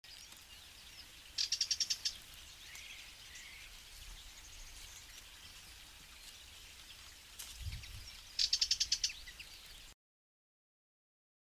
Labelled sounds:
Sardinian Warbler (Curruca melanocephala)
- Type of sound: call
- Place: arroyo algarbe, hinojos, huelva, andalucía, Spain
- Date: 2015-12-10